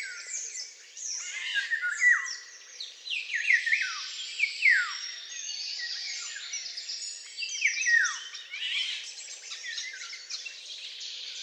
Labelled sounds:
Eurasian Golden Oriole (Oriolus oriolus)